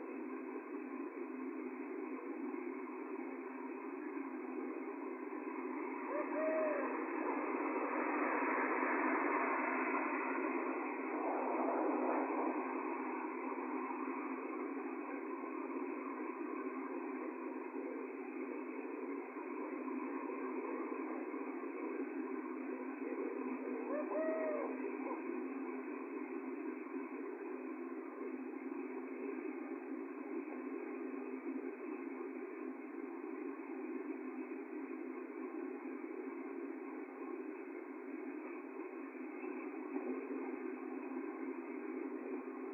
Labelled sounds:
Eurasian Collared Dove (Streptopelia decaocto)